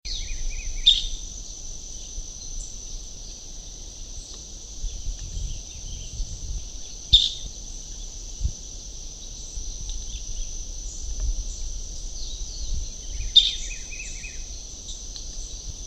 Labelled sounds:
White-spotted Woodpecker (Veniliornis spilogaster)
- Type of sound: call
- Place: Foz Rio Monte Alegre, Chapecó, Santa Catarina, Brazil
- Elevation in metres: 500
- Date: 2010-04-15